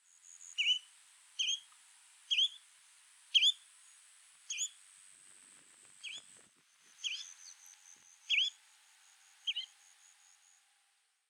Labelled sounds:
Spotted Redshank (Tringa erythropus)
- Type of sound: flight call
- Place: Pha Pong, Bolikhamsai, Laos
- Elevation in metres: 150
- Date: 2022-01-24 09:00
- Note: Calls in flight by a single bird, after take-off